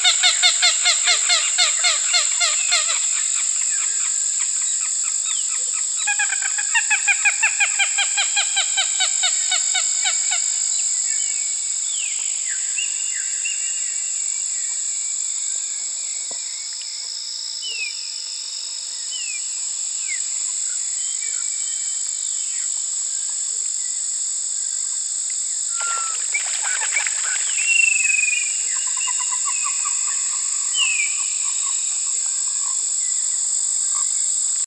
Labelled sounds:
Common Gallinule (Gallinula galeata)
- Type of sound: call